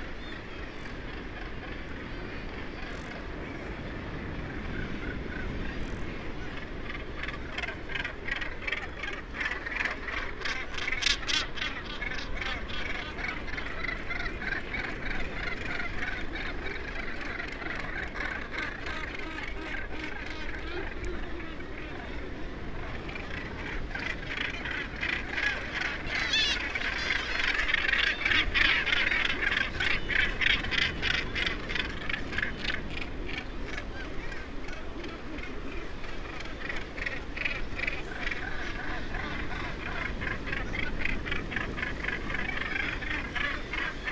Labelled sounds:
Northern Gannet (Morus bassanus)